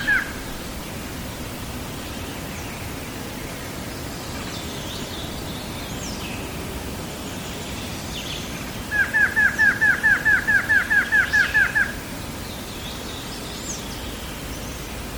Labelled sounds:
Variable Antshrike (Thamnophilus caerulescens)
- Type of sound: song